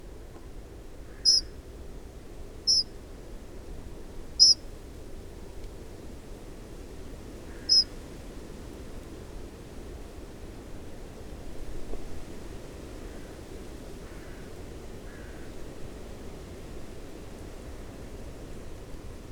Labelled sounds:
Dunnock (Prunella modularis)
- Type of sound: call
- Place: Ryedale District (near Helperthorpe), North Yorkshire, England, United Kingdom
- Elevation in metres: 80
- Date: 2017-10-15 08:31